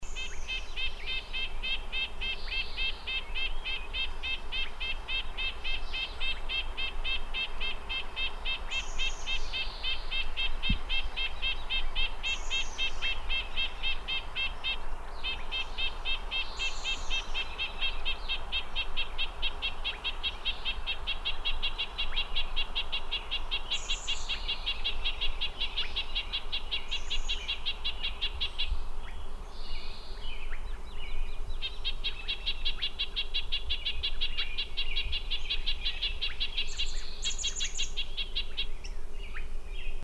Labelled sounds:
Red-breasted Nuthatch (Sitta canadensis)
- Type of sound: call
- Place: NE Union Hill Rd, King Co., WA, United States
- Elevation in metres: 96
- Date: 2009-06-14 7:14
- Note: Bird agitated by pygmy-owl impression